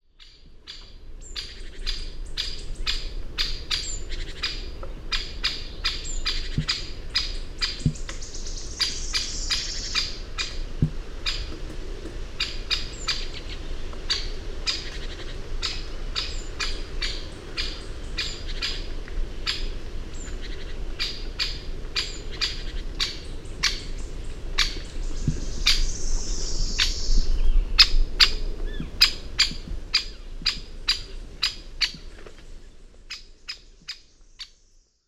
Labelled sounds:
Great Spotted Woodpecker (Dendrocopos major)
- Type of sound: call
- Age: adult
- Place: Bornsjön, Salem, Stockholms län, Sweden
- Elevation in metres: 20
- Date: 2020-05-27 09:00